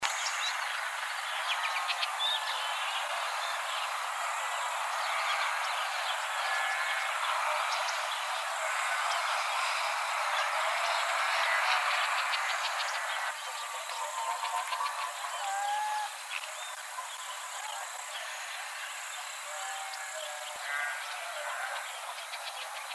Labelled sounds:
Black-backed Oriole (Icterus abeillei)
- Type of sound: call, song
- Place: SE shore Lago Zapotlan, N of Ciudad Guzman, Jalisco, Mexico
- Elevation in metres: 1500
- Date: 2002-02-16 18:50
- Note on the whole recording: Distant natural calls and song from an adult male. Sorry, the quality is rather poor. To me voice sounds very much like Bullock's Oriole (one of the reasons I question that this is supposedly more closely related to Baltimore!)